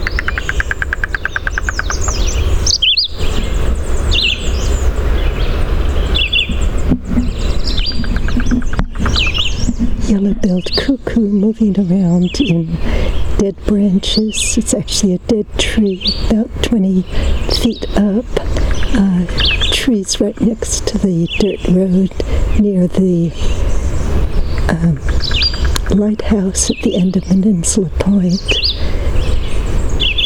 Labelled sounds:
Yellow-billed Cuckoo (Coccyzus americanus)
- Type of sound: call